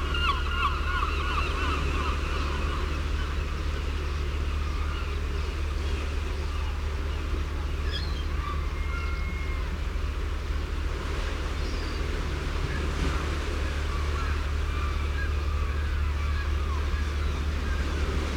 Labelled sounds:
Common House Martin (Delichon urbicum)